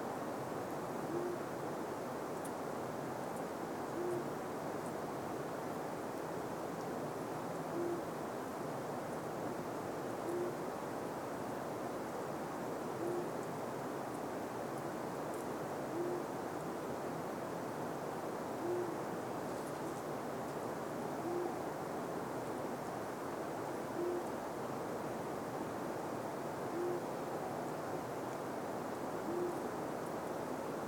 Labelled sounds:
Long-eared Owl (Asio otus)
- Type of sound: song